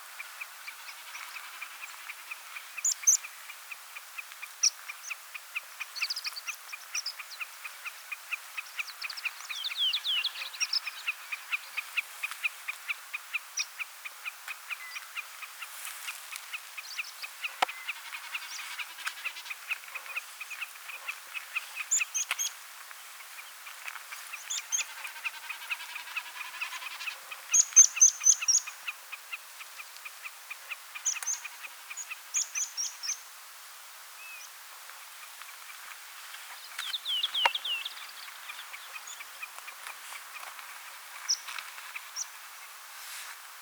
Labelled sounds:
Meadow Pipit (Anthus pratensis)